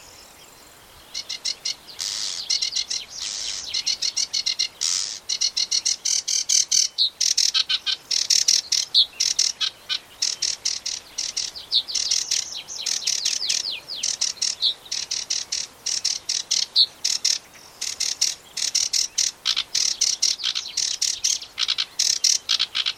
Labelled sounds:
Sedge Warbler (Acrocephalus schoenobaenus)
- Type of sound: song